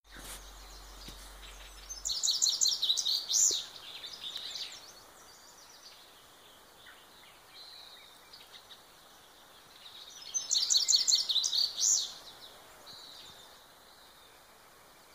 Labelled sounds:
Indigo Bunting (Passerina cyanea)
- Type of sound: song
- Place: Silver City, Grant County, New Mexico, United States
- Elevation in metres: 1300
- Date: 2016-05-27 07:30
- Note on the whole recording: INBU song with funny buzzy end note. Recording amplified